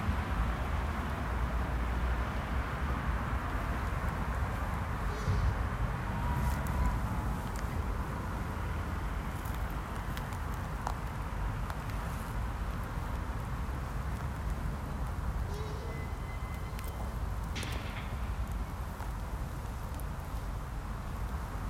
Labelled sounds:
Long-eared Owl (Asio otus)
- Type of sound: song